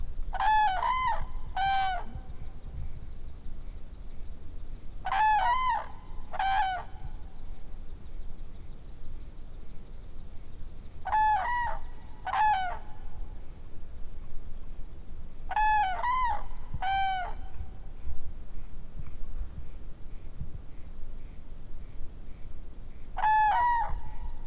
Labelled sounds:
Common Crane (Grus grus)
- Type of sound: call
- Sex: female, male
- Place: Barwik, Biebrza NP, Gmina Trzcianne (near Budy), moniecki, podlaskie, Poland
- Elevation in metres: 100
- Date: 2018-06-22 21:40